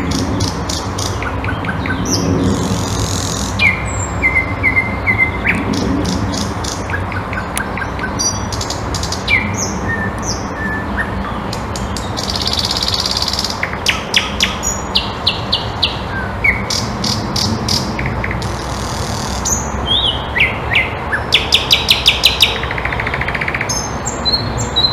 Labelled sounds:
Thrush Nightingale (Luscinia luscinia)
- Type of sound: song